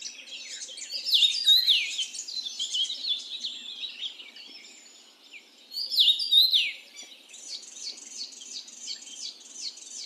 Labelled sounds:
Common Rosefinch (Carpodacus erythrinus)
- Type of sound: song